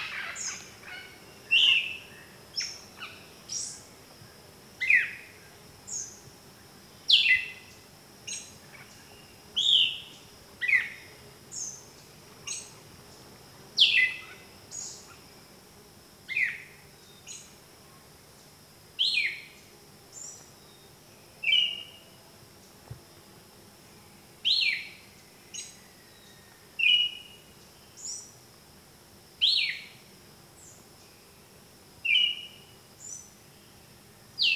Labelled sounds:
Yellow-legged Thrush (Turdus flavipes)
- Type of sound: song